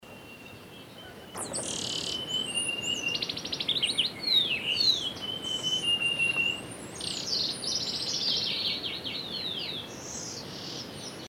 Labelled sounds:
Yellow-breasted Brushfinch (Atlapetes latinuchus)
- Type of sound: duet
- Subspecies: spodionotus
- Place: Carchi: Loma Laurel, Ecuador
- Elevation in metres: 2350
- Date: 1997-08-11 06:30